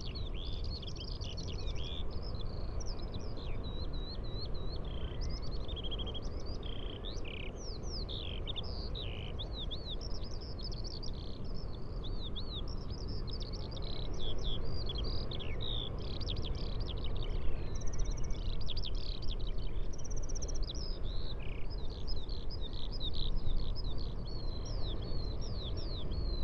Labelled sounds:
Eurasian Skylark (Alauda arvensis)